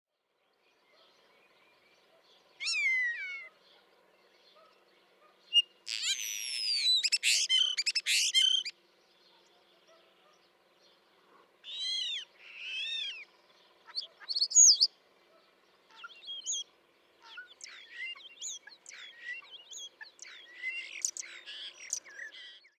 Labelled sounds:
Common Starling (Sturnus vulgaris)
- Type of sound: song
- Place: Bialowieza, Poland
- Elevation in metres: 170
- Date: 2016-05-09 05:04